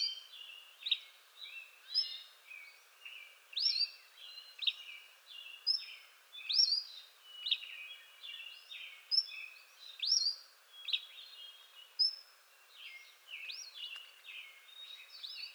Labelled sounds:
Cordilleran Flycatcher (Empidonax occidentalis)
- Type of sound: dawn song